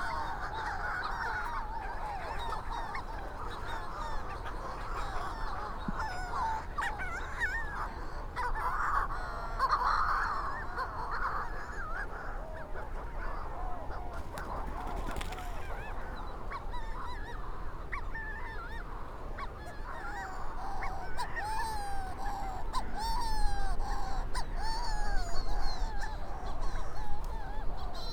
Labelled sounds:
Manx Shearwater (Puffinus puffinus)